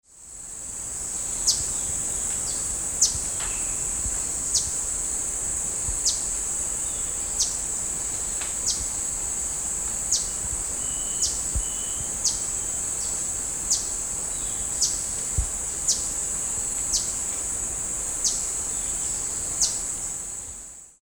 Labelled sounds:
Green Honeycreeper (Chlorophanes spiza)
- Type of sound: call
- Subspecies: exsul
- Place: Esmeraldas: Playa de Oro, village and vicinity, Río Santiago, Ecuador
- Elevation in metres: 60
- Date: 1997-04-19
- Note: Moore et al. 2013: Bird Sounds of Ecuador DVD Foraging pair